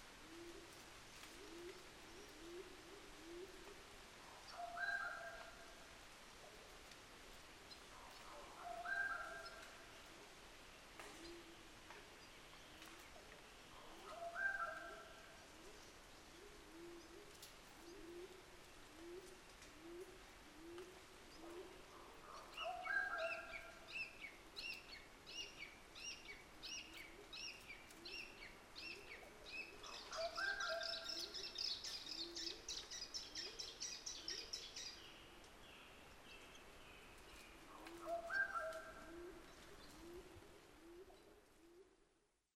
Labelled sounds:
Black Butcherbird (Melloria quoyi)
- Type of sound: song